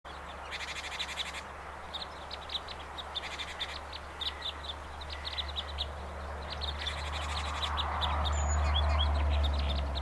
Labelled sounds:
Great Tit (Parus major)
- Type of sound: alarm call, call
- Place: refugio de la serpiente, estepa, Sevilla, Andalucía, Spain
- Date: 2015-01-10
- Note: In a bird feeder. Mountains wiht forest of Pinus Alepensis. En un comedero de pájaros. montañas con bosque de pinus Alepensis